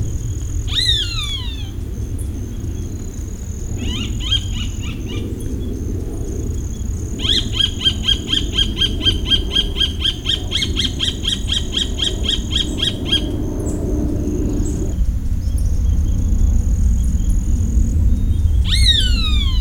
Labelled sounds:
Roadside Hawk (Rupornis magnirostris)
- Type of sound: song